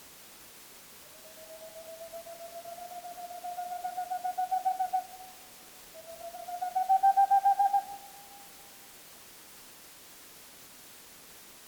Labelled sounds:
Boreal Owl (Aegolius funereus)
- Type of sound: song
- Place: Grande-Rivière Château, Jura, Bourgogne-Franche-Comté, France
- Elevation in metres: 1100
- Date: 2021-04-09 23:00